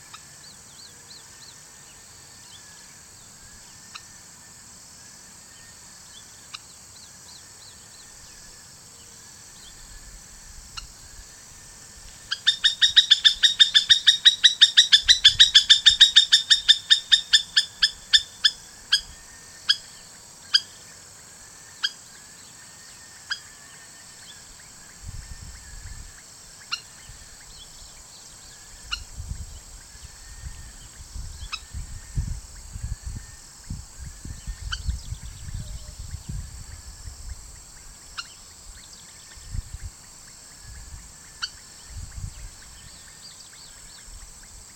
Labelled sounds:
Slaty-breasted Wood Rail (Aramides saracura)
- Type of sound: call
- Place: Lajeado, Lajeado, Rio Grande do Sul, Brazil
- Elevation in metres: 30
- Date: 2014-09-13 10:00